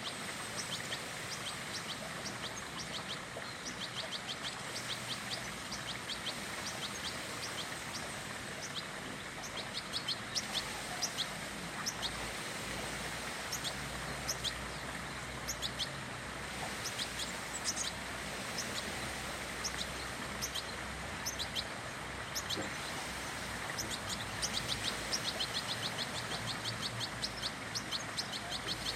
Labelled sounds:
European Goldfinch (Carduelis carduelis)
- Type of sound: call